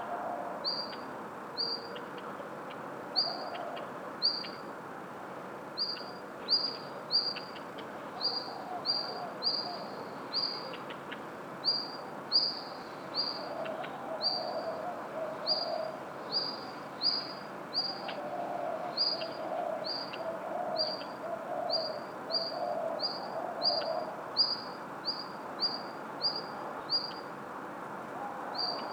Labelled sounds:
Red-flanked Bluetail (Tarsiger cyanurus)
- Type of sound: call